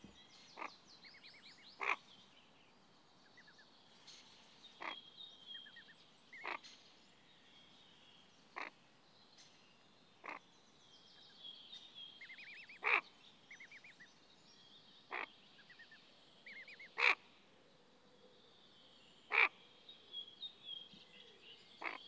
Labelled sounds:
Common Goldeneye (Bucephala clangula)
- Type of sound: call
- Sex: female
- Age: juvenile
- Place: Säterdalen, Dalarna, Sweden
- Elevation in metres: 140
- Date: 2014-06-09 04:38
- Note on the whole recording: A female with one chick swimming in a small stream, the chick closely after the female. Recorded in very close distance, 5-10 m. The chick is whining "I'm tired, I'm hungry, can't we stop" and the mother scold "keep up, keep quiet". At least it's tempting to interpret their conversation that way